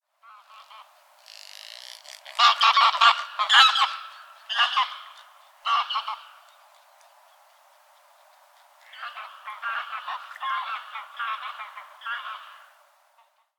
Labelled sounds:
Greylag Goose (Anser anser)
- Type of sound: call, flight call, wing calls
- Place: Angelteich Ruesdorfer Moor, Heide, Schleswig-Holstein, Germany
- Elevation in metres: 0
- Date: 2013-03-31 10:43